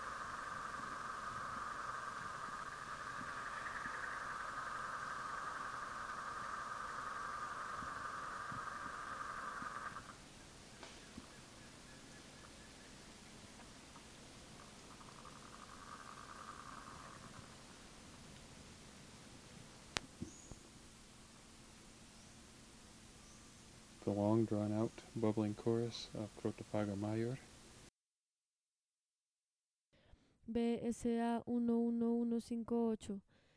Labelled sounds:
Greater Ani (Crotophaga major)
- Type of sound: song